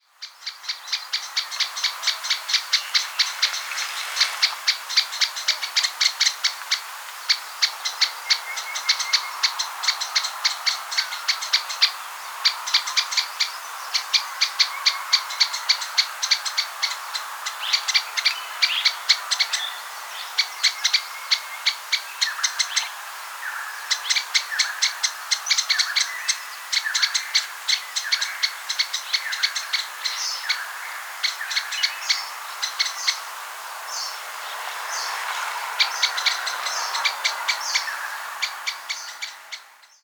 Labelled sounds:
Hill Prinia (Prinia superciliaris)
- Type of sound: call
- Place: Khob Dong Viewpoint Trail, Doi Angkhang, Chiang Mai, Thailand
- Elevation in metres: 1700
- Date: 2016-12-26 08:55